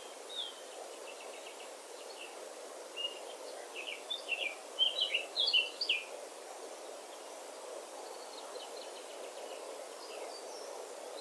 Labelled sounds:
Eurasian Blackcap (Sylvia atricapilla)
- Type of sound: song